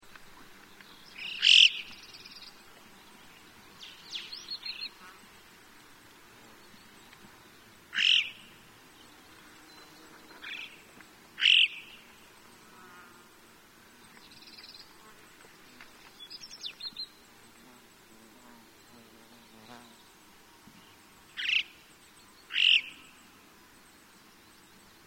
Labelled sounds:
Alpine Chough (Pyrrhocorax graculus)
- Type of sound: flight call
- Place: Coll de Pal, Bagà, Catalunya, Spain
- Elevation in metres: 1900
- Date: 2016-07-12 10:46